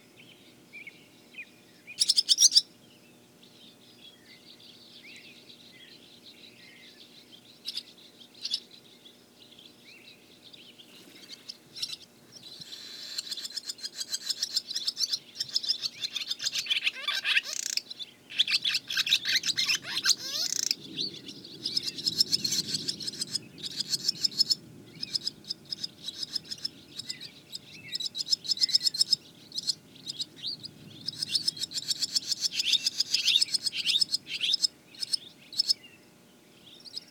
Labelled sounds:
Barn Swallow (Hirundo rustica)